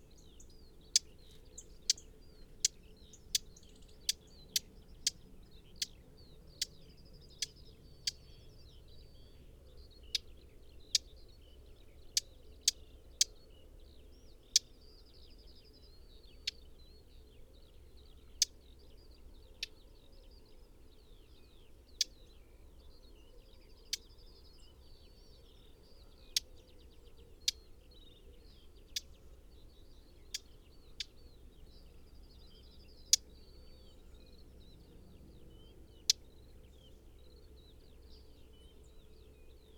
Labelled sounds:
Lesser Whitethroat (Curruca curruca)
- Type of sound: call